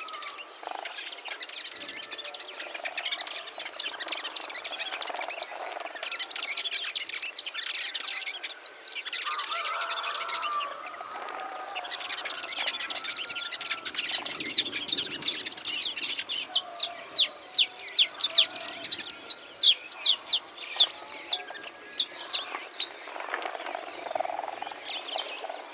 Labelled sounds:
Tacazze Sunbird (Nectarinia tacazze)